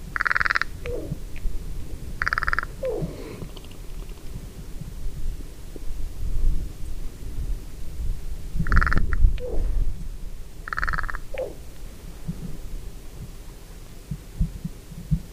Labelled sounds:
Carrion Crow (Corvus corone)
- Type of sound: call